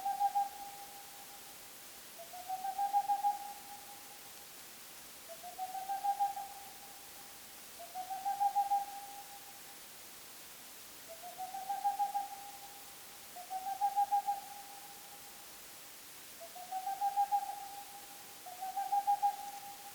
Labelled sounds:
Boreal Owl (Aegolius funereus)